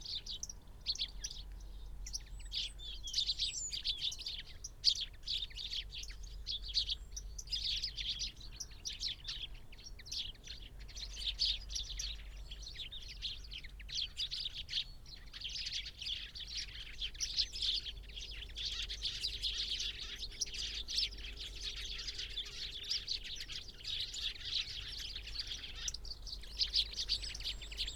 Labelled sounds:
Eurasian Tree Sparrow (Passer montanus)
- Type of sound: call